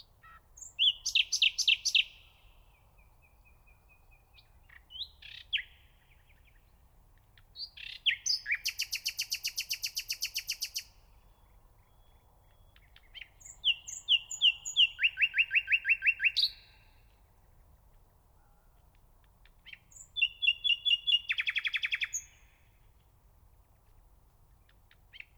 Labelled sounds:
Common Nightingale (Luscinia megarhynchos)
- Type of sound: song